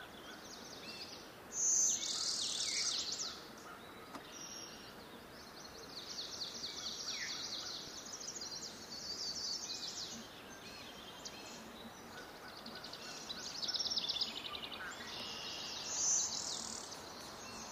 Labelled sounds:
Blue-winged Warbler (Vermivora cyanoptera)
- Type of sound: song